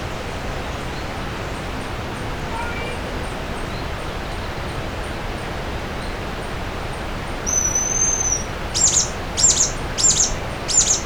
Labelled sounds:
Maroon-belted Chat-Tyrant (Ochthoeca thoracica)
- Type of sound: song